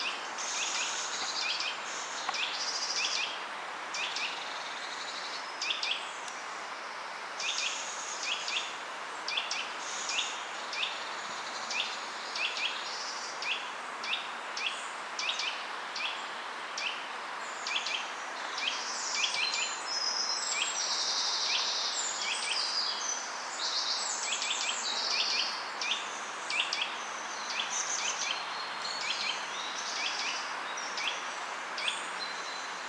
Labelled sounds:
Eurasian Nuthatch (Sitta europaea)
- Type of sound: call
- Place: Crow Park, Whitehaven, Cumbria, England, United Kingdom
- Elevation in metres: 40
- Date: 2019-06-18 09:06
- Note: Calls from an unseen Eurasian Nuthatch, high pass filter applied below 1.5kHz but still some interference from traffic